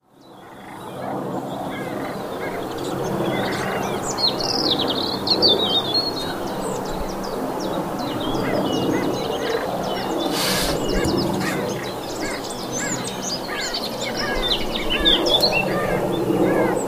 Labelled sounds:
Eurasian Jay (Garrulus glandarius)
- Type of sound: call
- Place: Les Sagnes, France
- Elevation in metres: 1000
- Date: 2011-03-04 09:00